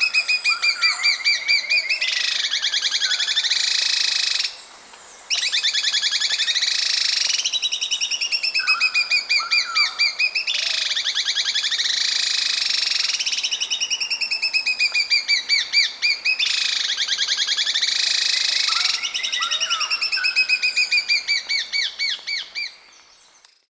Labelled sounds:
Rufous-breasted Leaftosser (Sclerurus scansor)
- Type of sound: canto